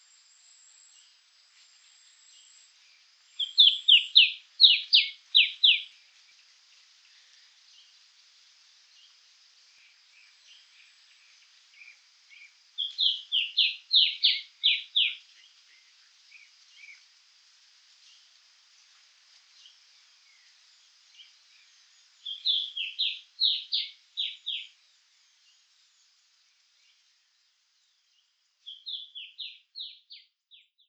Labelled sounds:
Splendid Sunbird (Cinnyris coccinigastrus)
- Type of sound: song